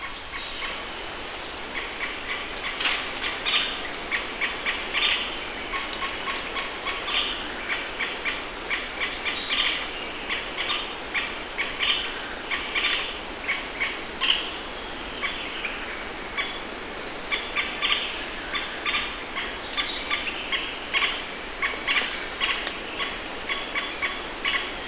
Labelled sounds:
Pale-billed Woodpecker (Campephilus guatemalensis)
- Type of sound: call
- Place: Bonampak, Chiapas, Mexico
- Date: 2003-04-10 11:00
- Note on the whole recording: ID certainty 100%. (Archiv. tape 165 side A track 25 seq. A)